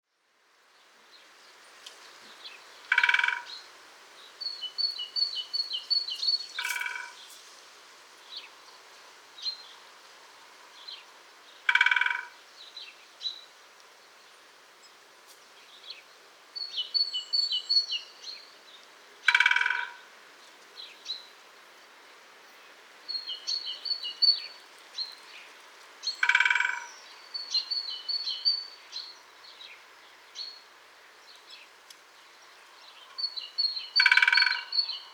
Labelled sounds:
Great Spotted Woodpecker (Dendrocopos major)
- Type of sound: drumming
- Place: Arrondissement Turnhout (near Geel), Antwerpen, Vlaams Gewest, Belgium
- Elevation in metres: 20
- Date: 2022-03-18 15:55